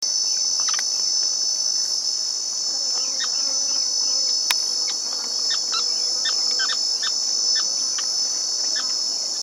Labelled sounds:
Sociable Weaver (Philetairus socius)
- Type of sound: call
- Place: Benfontijn Gamereserve, Lejweleputswa, Free State, South Africa
- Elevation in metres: 1200
- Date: 2013-01-17